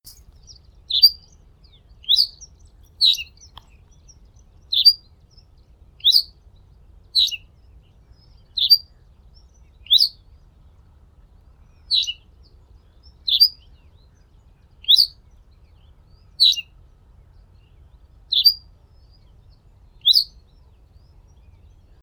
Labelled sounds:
Nicholson's Pipit (Anthus nicholsoni)
- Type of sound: call
- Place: Cape Town, Cape Town, Western Cape, South Africa
- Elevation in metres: 60
- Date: 2018-07-17 11:30